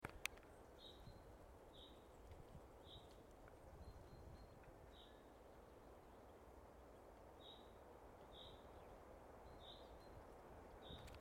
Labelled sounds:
Common Chaffinch (Fringilla coelebs)
- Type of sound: call
- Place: Comuna Vânători, Județul Vrancea, Romania
- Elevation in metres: 40
- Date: 2015-03-24 08:00